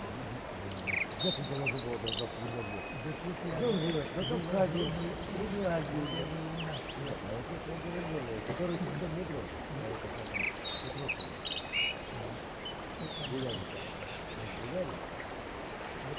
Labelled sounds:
Black-faced Bunting (Emberiza spodocephala)
- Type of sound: song